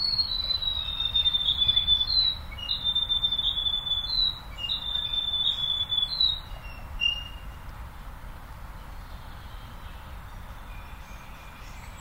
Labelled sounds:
Grey Gerygone (Gerygone igata)